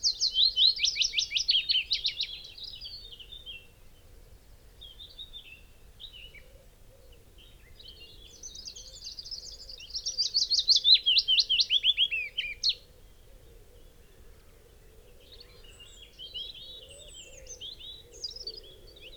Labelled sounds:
Willow Warbler (Phylloscopus trochilus)
- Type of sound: song
- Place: Ryedale District (near West Lutton), North Yorkshire, England, United Kingdom
- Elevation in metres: 100
- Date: 2015-05-24 05:13